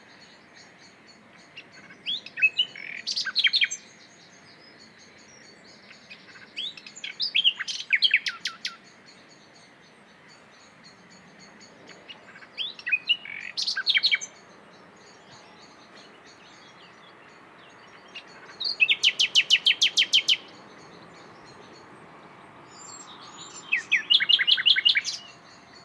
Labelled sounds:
Common Nightingale (Luscinia megarhynchos)
- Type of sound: song
- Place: Medway, England, United Kingdom
- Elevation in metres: 0
- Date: 2016-05-15 09:00
- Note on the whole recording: Small modification at the end- a cough removed. Singing from an Elder bush about 7ft high